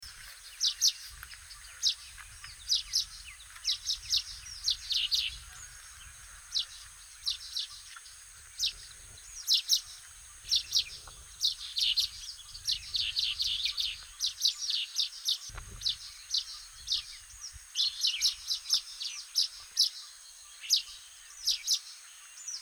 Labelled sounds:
Streaked Weaver (Ploceus manyar)
- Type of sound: call, song
- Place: Shrigao, Bicholim, North Goa, Goa, India
- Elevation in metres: 0
- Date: 2016-08-07 09:00